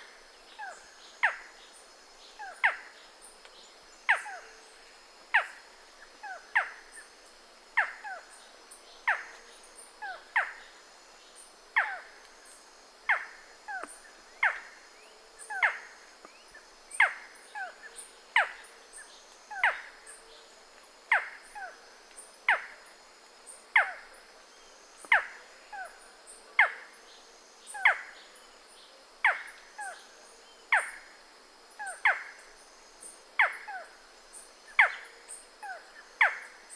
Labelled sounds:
Barred Forest Falcon (Micrastur ruficollis)
- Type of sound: chamado